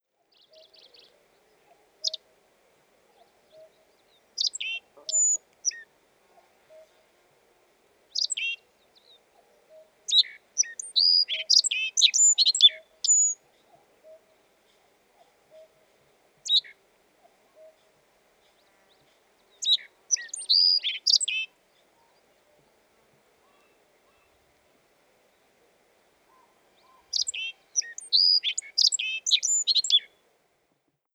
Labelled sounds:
Black-faced Bunting (Emberiza spodocephala)
- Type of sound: song
- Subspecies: spodocephala
- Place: Muraviovka Park, Russian Federation
- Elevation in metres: 120
- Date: 2016-04-23 17:30